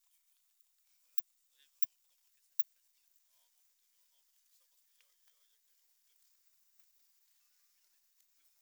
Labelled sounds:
Lily Bush-cricket (Tylopsis lilifolia)
- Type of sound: calling song
- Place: Arrondissement de Béziers (near Lespignan), Hérault, Occitanie, France
- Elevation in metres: 10
- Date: 2023-07-10 21:30